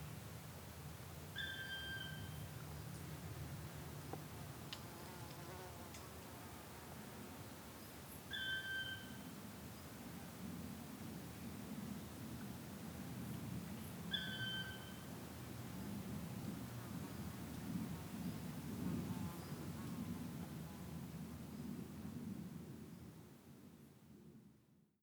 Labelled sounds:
Black Woodpecker (Dryocopus martius)
- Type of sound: call